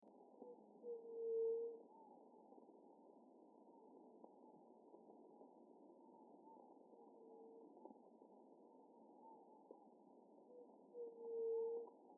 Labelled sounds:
White-tipped Dove (Leptotila verreauxi)
- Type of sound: song
- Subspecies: angelica
- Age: adult
- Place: Rancho Tierra Colorada, Mexico
- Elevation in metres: 800
- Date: 2021-09-21 08:00